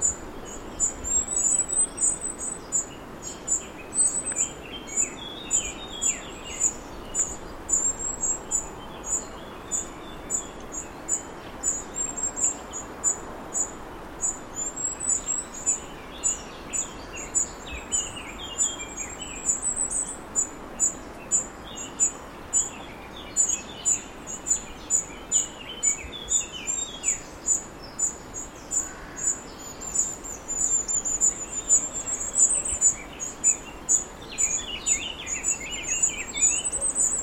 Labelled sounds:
Common Firecrest (Regulus ignicapilla)
- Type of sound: call